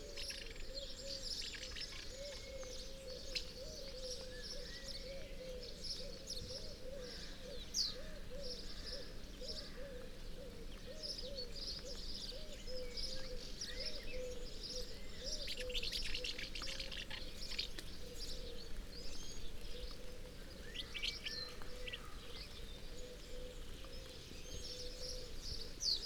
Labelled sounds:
Common House Martin (Delichon urbicum)